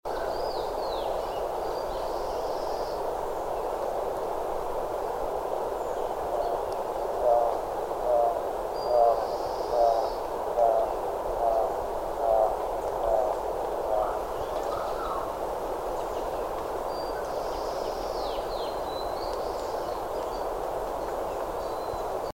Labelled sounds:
Spot-billed Toucanet (Selenidera maculirostris)
- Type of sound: song
- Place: Ribeirão Quati, Parque Nacional da Serra do Itajaí, Indaial, Santa Catarina, Brazil
- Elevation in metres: 600
- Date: 2009-09-23